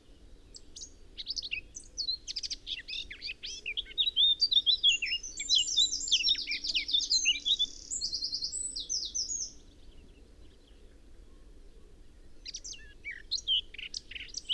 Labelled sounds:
Eurasian Blackcap (Sylvia atricapilla)
- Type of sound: song